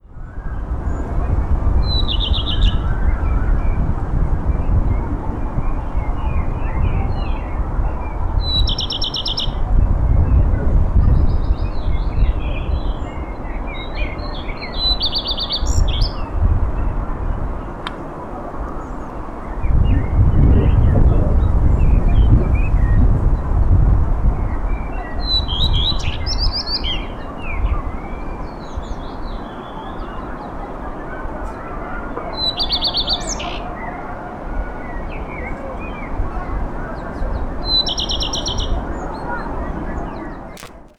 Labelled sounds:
Common Redstart (Phoenicurus phoenicurus)
- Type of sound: song
- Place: Gothenburg, Göteborg, Västra Götalands län, Sweden
- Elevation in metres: 50
- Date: 2017-06-02 10:00